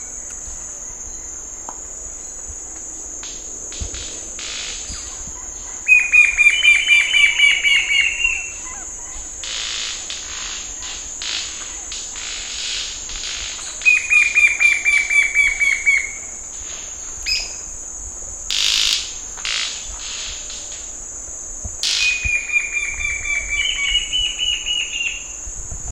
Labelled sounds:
Fringe-backed Fire-eye (Pyriglena atra)
- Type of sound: song